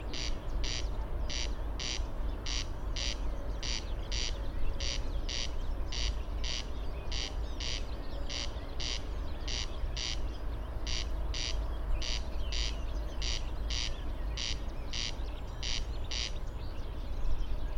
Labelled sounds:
Corn Crake (Crex crex)
- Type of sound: song
- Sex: male
- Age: adult
- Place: Nienburg/Weser (near Estorf), Detmold, Niedersachsen, Germany
- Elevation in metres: 30
- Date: 2021-06-17 05:30